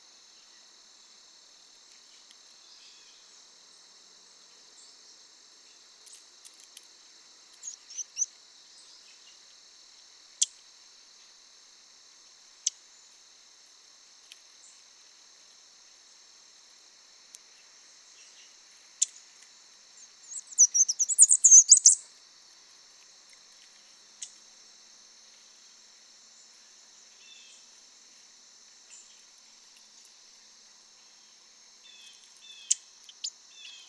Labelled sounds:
Black-and-white Warbler (Mniotilta varia)